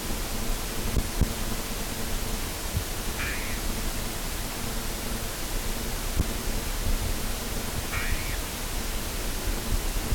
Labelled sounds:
Steinbach's Canastero (Pseudasthenes steinbachi)
- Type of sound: call